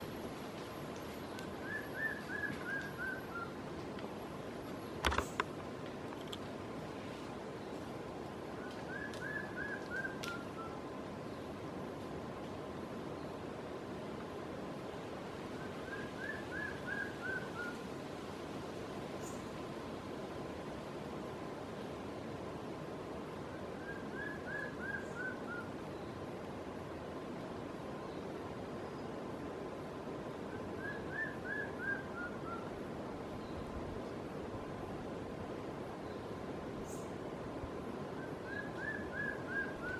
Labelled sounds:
White-streaked Antvireo (Dysithamnus leucostictus)
- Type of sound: song
- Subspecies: leucostictus
- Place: V/Campucana Mocoa, Putumayo, Colombia
- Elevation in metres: 1200
- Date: 2016-01-26 13:00